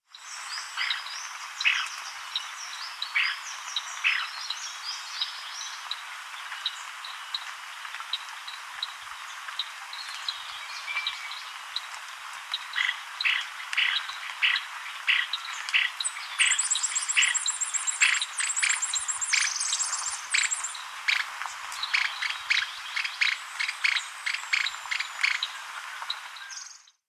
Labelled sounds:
Lulu's Tody-Flycatcher (Poecilotriccus luluae)